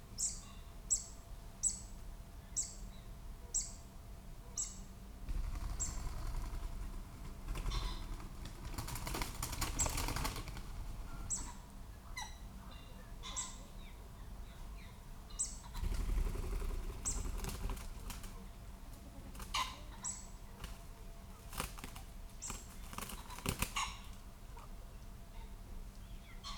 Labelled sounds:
Common Pheasant (Phasianus colchicus)